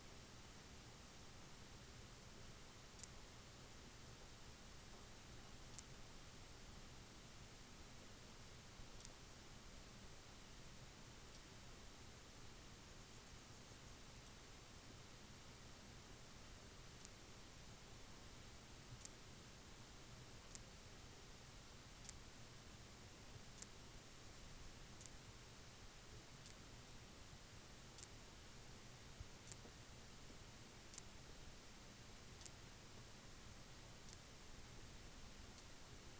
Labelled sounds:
Speckled Bush-cricket (Leptophyes punctatissima)